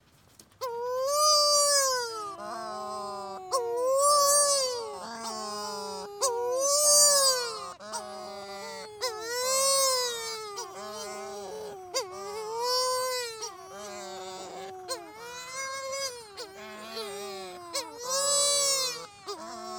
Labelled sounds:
Wedge-tailed Shearwater (Ardenna pacifica)
- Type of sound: call
- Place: Wilson Island, Queensland, Australia
- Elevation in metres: 10
- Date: 2007-10-29 21:30
- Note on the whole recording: calls adjacent pairs at burrow